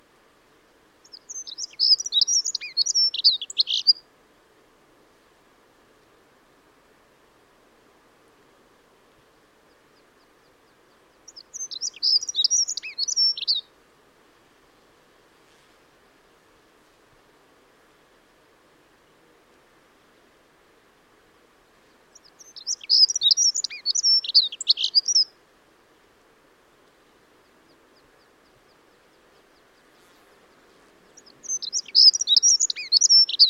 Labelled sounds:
Dunnock (Prunella modularis)
- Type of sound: song
- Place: Accous, Pyrénées-Atlantiques, Nouvelle-Aquitaine, France
- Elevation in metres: 1400
- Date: 2019-06-04 09:00